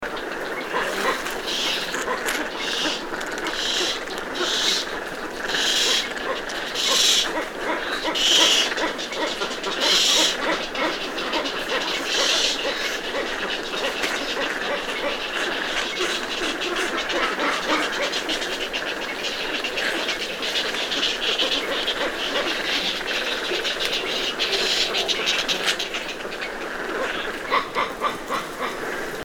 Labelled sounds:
Agami Heron (Agamia agami)
- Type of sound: call
- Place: Cocococha, Explorer's Inn, Madre de Dios, Peru
- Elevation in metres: 150
- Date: 2011-04-10 11:00